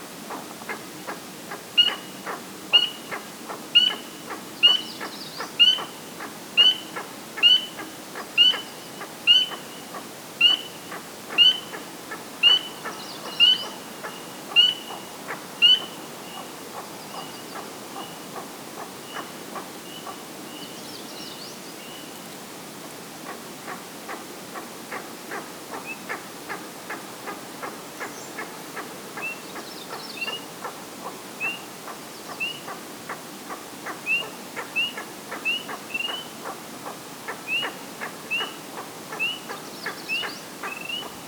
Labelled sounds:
Spring Peeper (Pseudacris crucifer)
- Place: Alma, Albert County, New Brunswick, Canada
- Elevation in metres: 340
- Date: 2018-05-30 07:30
- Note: I am hoping to have the sound in the attached file identified. I initially thought it was some type of rail but after unsuccessfully trying to identify the sound, I am now unsure if it was even a bird. The sounds were coming from the edge of a small pond. In the file you can hear one "bird" calling close to me and then a second "bird" responding from the other side of the pond. After a few moments of silence the sequence would be repeated. As noted, the pond was small with dead snags along the shorebird and mostly surrounded by spruce trees